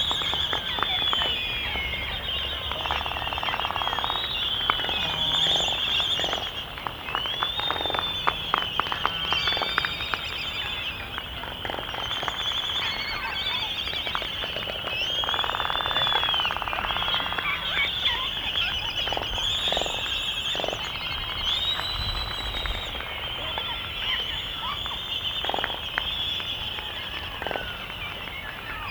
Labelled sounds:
Laysan Albatross (Phoebastria immutabilis)
- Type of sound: call